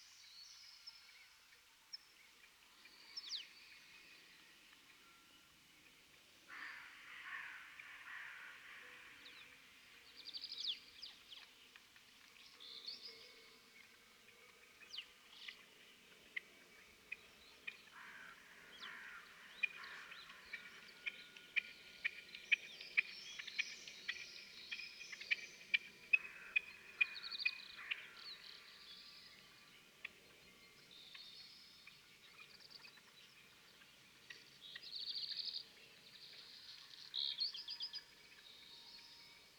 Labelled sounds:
Rock Partridge (Alectoris graeca)
- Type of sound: song